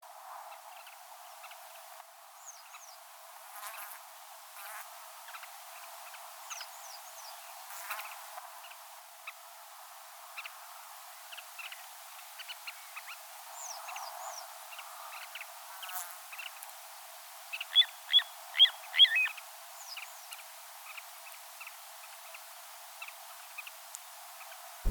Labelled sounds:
Black-winged Pratincole (Glareola nordmanni)
- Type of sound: flight call
- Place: Kazaly District, Kyzylorda Province, Kazakhstan
- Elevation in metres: 90
- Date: 2014-05-16 06:00